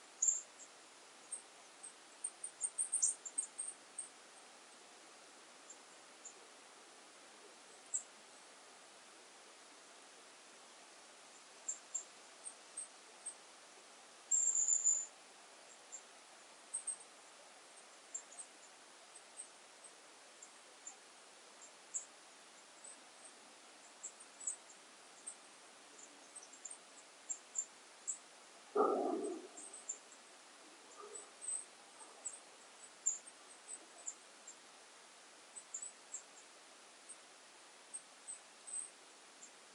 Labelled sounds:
Goldcrest (Regulus regulus)
- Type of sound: call